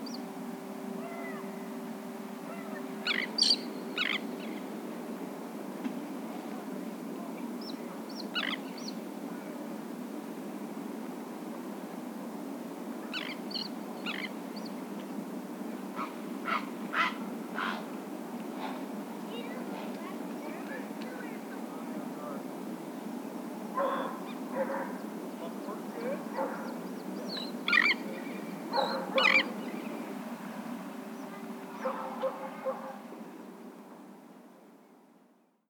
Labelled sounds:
Elegant Tern (Thalasseus elegans)
- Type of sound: call